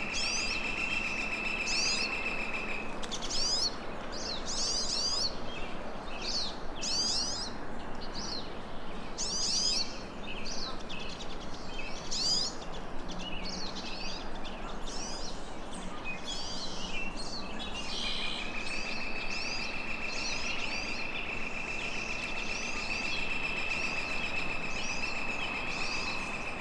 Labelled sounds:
Northern Flicker (Colaptes auratus)
- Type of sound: song